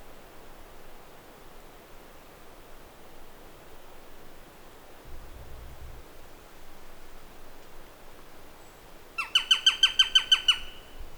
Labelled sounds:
Eurasian Sparrowhawk (Accipiter nisus)
- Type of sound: alarm call